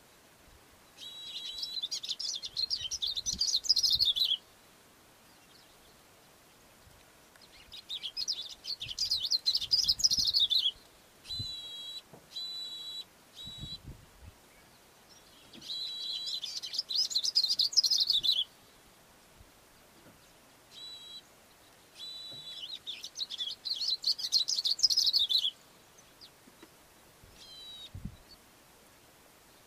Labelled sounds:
Cape Grassbird (Sphenoeacus afer)
- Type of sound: call
- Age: juvenile
- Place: Grahamstown, Western District, Eastern Cape, South Africa
- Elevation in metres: 650
- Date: 2019-10-13 08:30